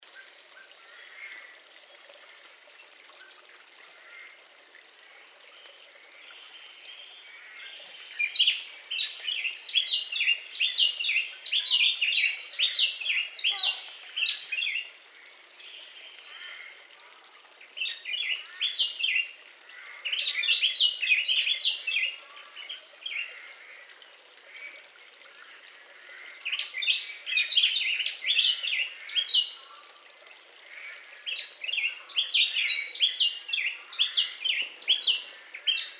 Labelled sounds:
Chestnut-capped Brushfinch (Arremon brunneinucha)
- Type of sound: song
- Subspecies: macrourus
- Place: Campamento El Triunfo, Chiapas, Mexico
- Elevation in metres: 1900
- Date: 2015-03-24 06:36
- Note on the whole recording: 3rd recording of this individual; not seen, presumed same as earlier cuts